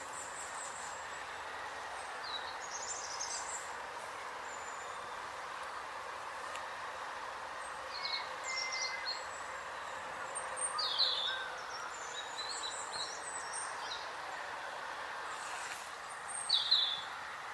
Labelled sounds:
European Robin (Erithacus rubecula)